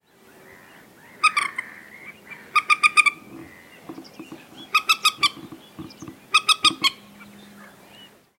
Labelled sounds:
Common Moorhen (Gallinula chloropus)
- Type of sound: call
- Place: Arrondissement du Blanc (near Saint-Michel-en-Brenne), Indre, Centre-Val de Loire, France
- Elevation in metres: 90
- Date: 2022-05-27 06:30